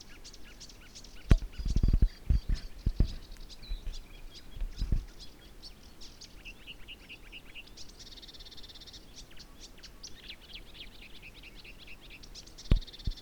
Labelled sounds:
Marsh Warbler (Acrocephalus palustris)
- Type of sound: song